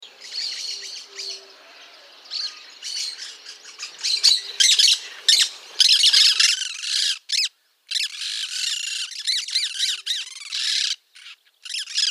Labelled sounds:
Cliff Parakeet (Myiopsitta luchsi)
- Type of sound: call
- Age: adult
- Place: Reserva Paraba Frente Roja (Armonia), Departamento de Cochabamba, Bolivia
- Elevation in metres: 1500
- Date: 2021-11-21 05:41
- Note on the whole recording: calls from a flock of eight that flew in and landed at close range; big gain adjustment as they approached; interval altered at 0:26 for two in flight; interval shortened at 0:33 for a series of recordings of small groups flying in, land, and feeding briefly; shortened at 2:21 for perched birds that then departed (good); includes good, quiet trills